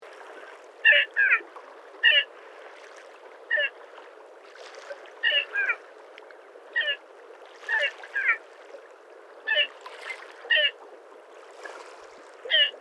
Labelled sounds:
Titicaca Grebe (Rollandia microptera)
- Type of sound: call
- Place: Chucuita, Lake Titicaca, Puno, Peru
- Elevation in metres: 3850
- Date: 2009-11-04 10:00
- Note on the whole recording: a less commonly heard call, these calls from a pair of birds as they approached each other